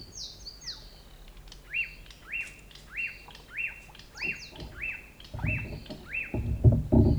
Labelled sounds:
Black-backed Puffback (Dryoscopus cubla)
- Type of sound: song
- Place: Mpala Safari Lodge, South Africa
- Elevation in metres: 360
- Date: 2018-11-12 07:41